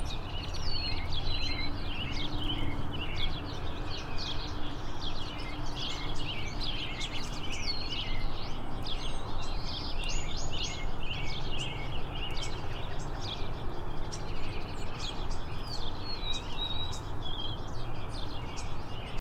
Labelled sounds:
Golden-crowned Sparrow (Zonotrichia atricapilla)
- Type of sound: song